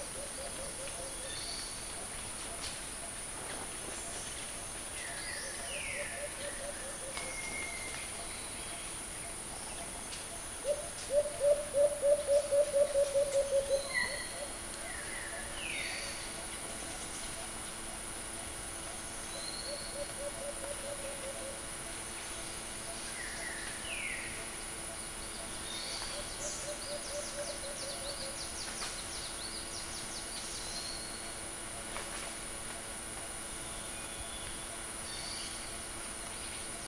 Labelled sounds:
White-eared Brown Dove (Phapitreron leucotis)
- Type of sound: song